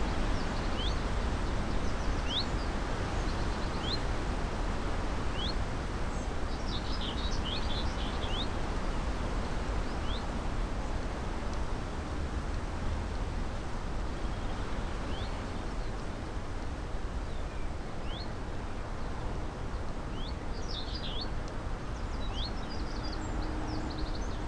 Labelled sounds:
Common Chiffchaff (Phylloscopus collybita)